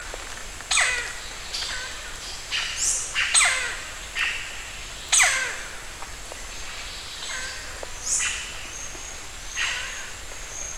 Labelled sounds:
Red-necked Woodpecker (Campephilus rubricollis)
- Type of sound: call
- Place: km 88 area, Bolivar, Venezuela
- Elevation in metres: 100
- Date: 2002-07-25 09:30
- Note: ID certainty 100%. (Archiv. tape 152 side B track 30 seq. A)